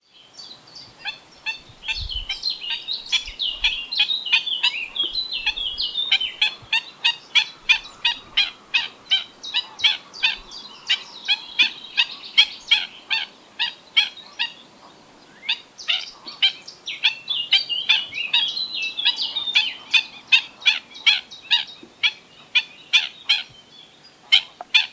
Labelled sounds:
Black-winged Stilt (Himantopus himantopus)
- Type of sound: call
- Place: Arrondissement du Blanc (near Saint-Michel-en-Brenne), Indre, Centre-Val de Loire, France
- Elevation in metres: 100
- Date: 2022-05-26 10:30